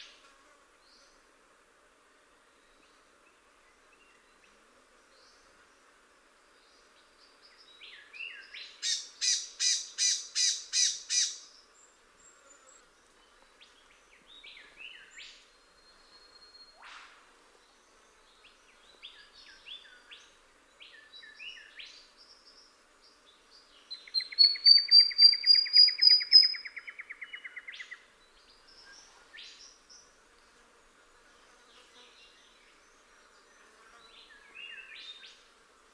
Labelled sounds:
Rufous Scrubbird (Atrichornis rufescens)
- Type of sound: song